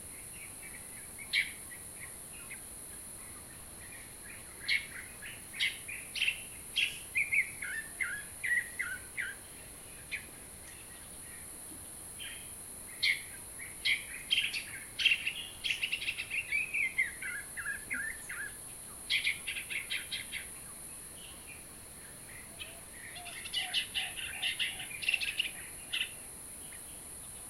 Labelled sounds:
Yellow-streaked Greenbul (Phyllastrephus flavostriatus)
- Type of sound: song
- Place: Bwindi Impenetrable National Park, Kabale, Western Region, Uganda
- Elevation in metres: 2300
- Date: 2020-03-04 10:30